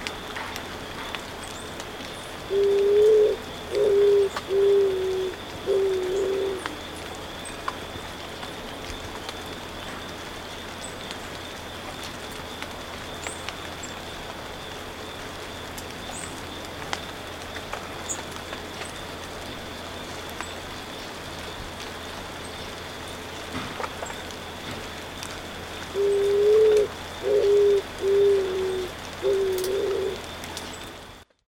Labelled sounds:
Eared Dove (Zenaida auriculata)
- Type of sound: song